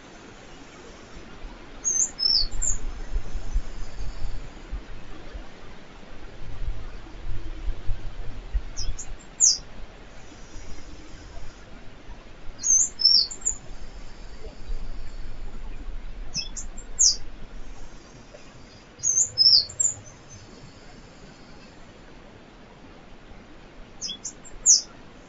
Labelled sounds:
Tricolored Brushfinch (Atlapetes tricolor)
- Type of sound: call